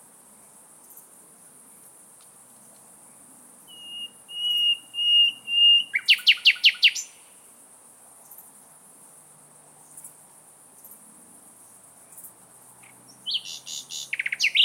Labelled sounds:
Common Nightingale (Luscinia megarhynchos)
- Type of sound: song